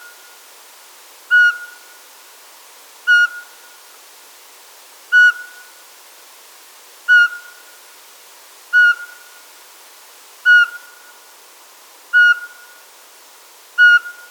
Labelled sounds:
Eurasian Pygmy Owl (Glaucidium passerinum)
- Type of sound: song